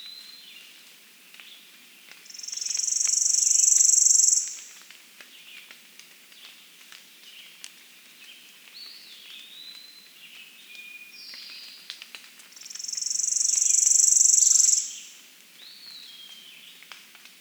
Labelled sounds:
Worm-eating Warbler (Helmitheros vermivorum)
- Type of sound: song